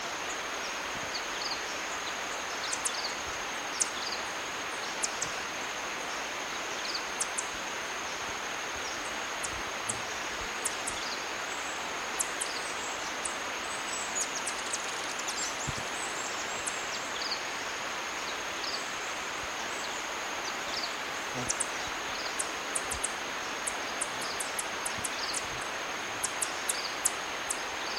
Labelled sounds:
Rufous-throated Tanager (Ixothraupis rufigula)